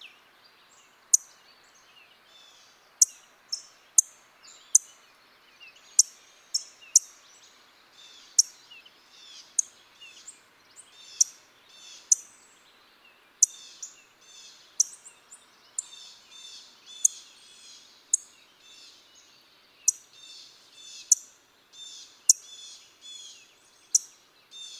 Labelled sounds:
Prothonotary Warbler (Protonotaria citrea)